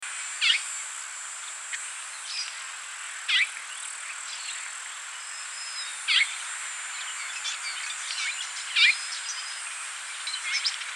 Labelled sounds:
Swahili Sparrow (Passer suahelicus)
- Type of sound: call
- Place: nr Simba Lodge, Tarangire NP, Babati, Manyara Region, Tanzania
- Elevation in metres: 1000
- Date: 2017-10-29 11:29